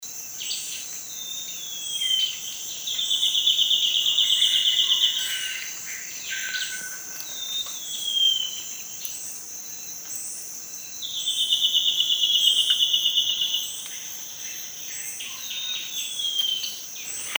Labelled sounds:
Tawny-crowned Greenlet (Tunchiornis ochraceiceps)
- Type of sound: song
- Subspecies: luteifrons
- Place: Presidente Figueiredo, Amazonas, Brazil
- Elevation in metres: 80
- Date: 2022-08-28 07:30